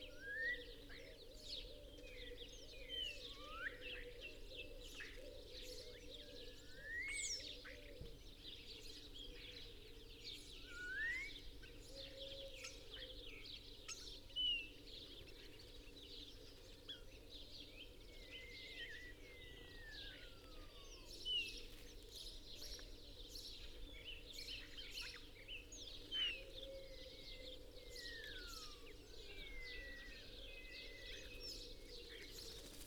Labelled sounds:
Common Starling (Sturnus vulgaris)
- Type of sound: call